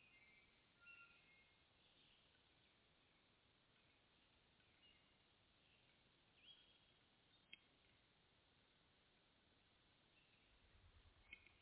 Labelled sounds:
Western Capercaillie (Tetrao urogallus)
- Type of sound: song